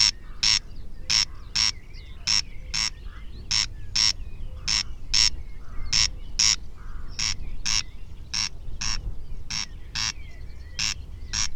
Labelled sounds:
Corn Crake (Crex crex)
- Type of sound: song